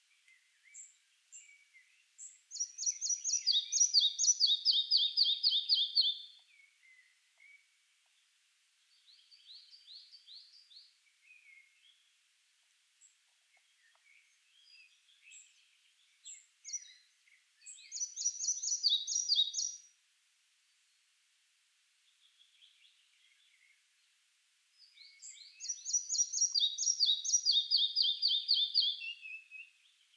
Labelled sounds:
Red-breasted Flycatcher (Ficedula parva)
- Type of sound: song
- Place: Bieszczadzki NP, Powiat bieszczadzki, Podkarpackie, Poland
- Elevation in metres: 700
- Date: 2020-05-16 14:00